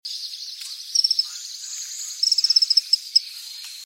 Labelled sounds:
Banded Kestrel (Falco zoniventris)
- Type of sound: call
- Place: Ifaty (Mossa park), ca 26 km N of Toliara, Toliara Prov., Madagascar
- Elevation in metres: 20
- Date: 2010-11-07 6:11